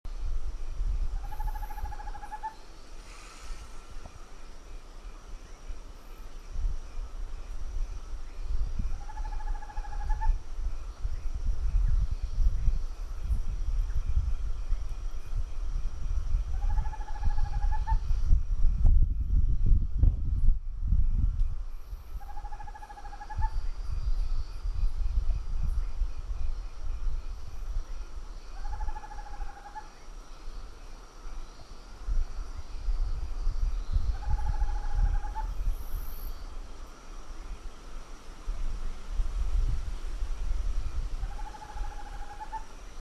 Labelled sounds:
Tropical Screech Owl (Megascops choliba)
- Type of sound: song
- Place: Laguna Blanca, Dep. San Pedro, Paraguay
- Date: 2008-10-20
- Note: 3 am approx